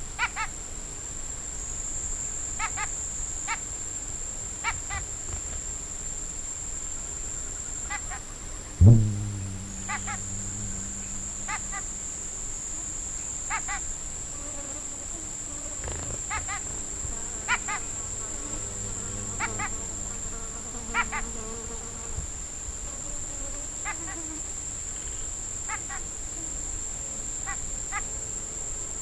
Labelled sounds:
Campina Thrush (Turdus arthuri)